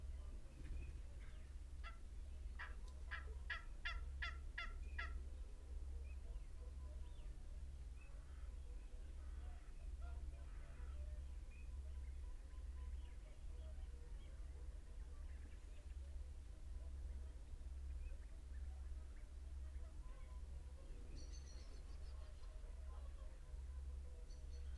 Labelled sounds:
Barnacle Goose (Branta leucopsis)
- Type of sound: call
- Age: adult
- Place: Caerlaverock WWT, Dumfriesshire, Scotland, United Kingdom
- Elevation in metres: 10
- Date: 2022-01-31 07:25
- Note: Barnacle goose call ... dpa 4060s in parabolic to MixPre3 ... not edited ... background noise